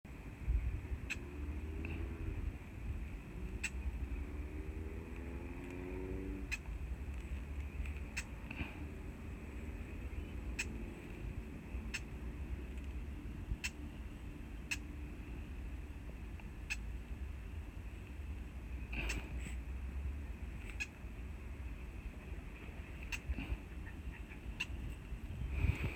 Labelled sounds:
Wren-like Rushbird (Phleocryptes melanops)
- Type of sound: call
- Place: Refugio de Vida Silvestre Pantanos de Villa, Municipalidad Metropolitana de Lima, Peru
- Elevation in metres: 0
- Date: 2019-02-27 11:00